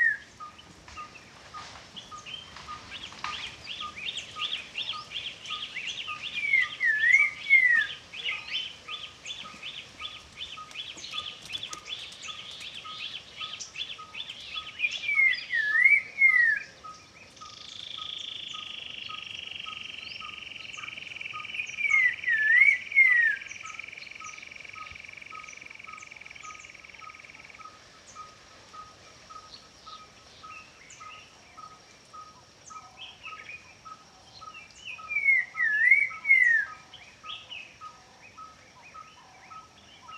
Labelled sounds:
Black-crowned Tchagra (Tchagra senegalus)
- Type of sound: song